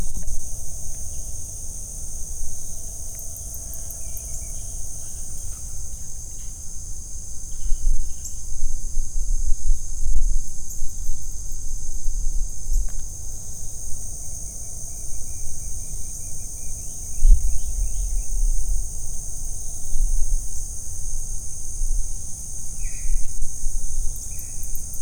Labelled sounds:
Alder Flycatcher (Empidonax alnorum)
- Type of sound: call
- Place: 1 (near Elm Grove), Bossier Parish, Louisiana, United States
- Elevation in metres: 40
- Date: 2013-08-09 07:57
- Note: Same- after XC215901. One of 3. Sound is low, quiet, beginning just after 0:03